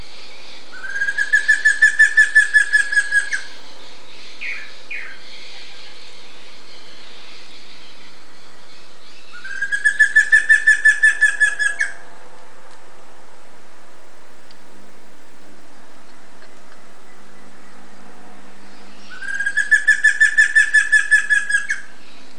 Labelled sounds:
Giant Antshrike (Batara cinerea)
- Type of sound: song
- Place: Sitio Tomio, Salete, Santa Catarina State, Brazil
- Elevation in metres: 460
- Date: 2011-05-05 15:16